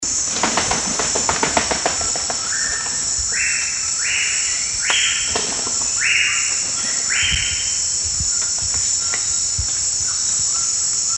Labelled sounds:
Screaming Piha (Lipaugus vociferans)
- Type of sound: call
- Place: Orellana: 'Maxus' road km 37 (27 km SSE Pompeya), Ecuador
- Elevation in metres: 250
- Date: 1994-10-31 18:00